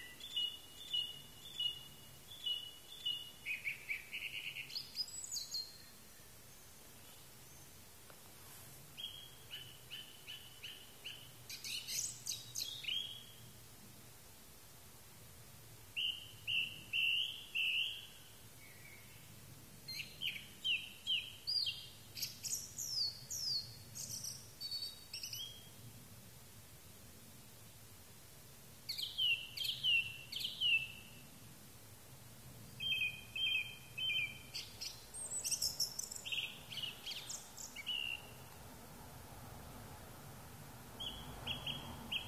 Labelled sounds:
Song Thrush (Turdus philomelos)
- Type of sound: song